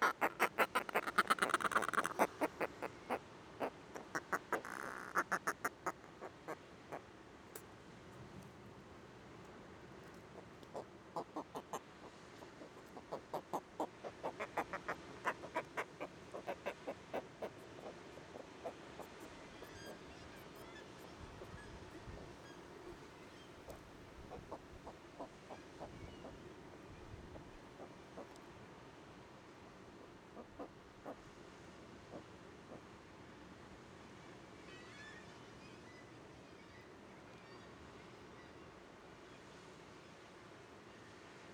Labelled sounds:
Northern Fulmar (Fulmarus glacialis)
- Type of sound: call